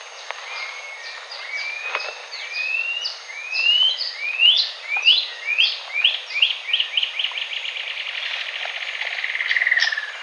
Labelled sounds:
Cinereous Antshrike (Thamnomanes caesius)
- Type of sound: song
- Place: Cristalino Jungle Lodge, MT, Brazil
- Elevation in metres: 260
- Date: 2018-09-01 08:00
- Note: Recorded in 2018, but day and time are uncertain